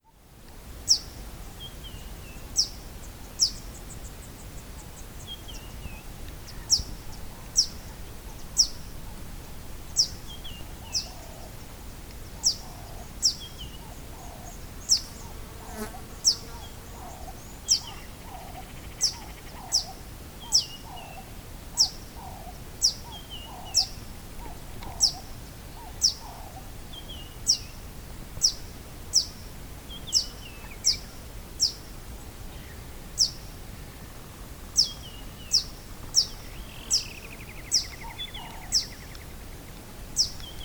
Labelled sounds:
Yellow-mantled Widowbird (Euplectes macroura)
- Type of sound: call
- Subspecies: macroura
- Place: Chaminuka Lodge, Central Province, Zambia
- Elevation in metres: 1100
- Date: 2013-03-09 15:00
- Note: A single male calling insistently